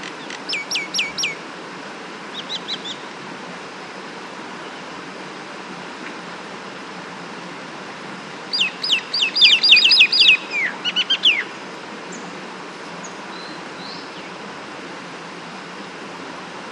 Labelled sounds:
Common Myna (Acridotheres tristis)
- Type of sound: song